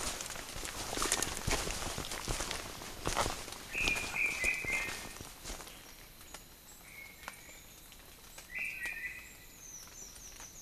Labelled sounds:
Brown Tinamou (Crypturellus obsoletus)
- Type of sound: song